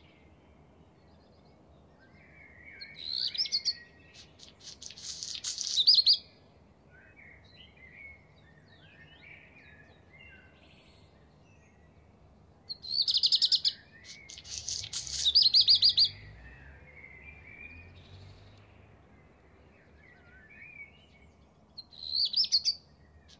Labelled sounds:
Black Redstart (Phoenicurus ochruros)
- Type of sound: song